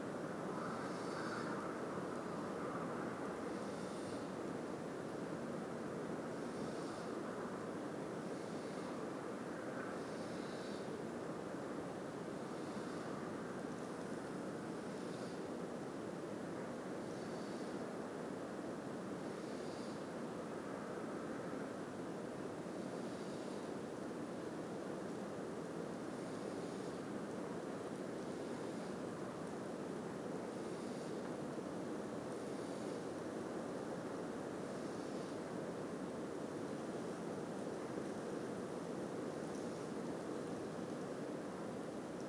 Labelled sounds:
Western Barn Owl (Tyto alba)